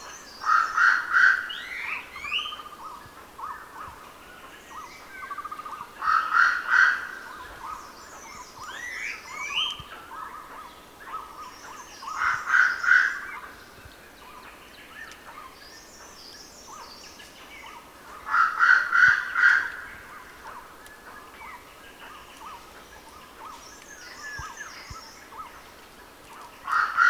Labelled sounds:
Grey Peacock-Pheasant (Polyplectron bicalcaratum)
- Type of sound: call